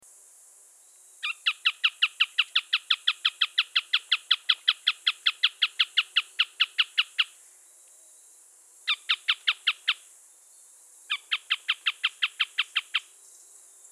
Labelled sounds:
Bolivian Tapaculo (Scytalopus bolivianus)
- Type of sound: call
- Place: Abra Maruncunca, Puno, Peru
- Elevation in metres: 2050
- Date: 2009-11-08 09:50
- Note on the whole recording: series of calls in short bursts